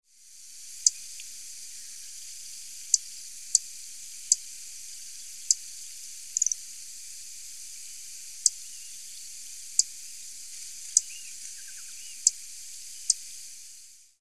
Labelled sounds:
Austral Negrito (Lessonia rufa)
- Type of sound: call
- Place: PN Lago Puelo, Chubut, Argentina